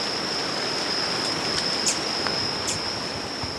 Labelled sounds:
Royal Sunangel (Heliangelus regalis)
- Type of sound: call
- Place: ECOAN Lodge, Abra Patricia, San Martin, Peru
- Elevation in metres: 2000
- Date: 2013-08-03 15:00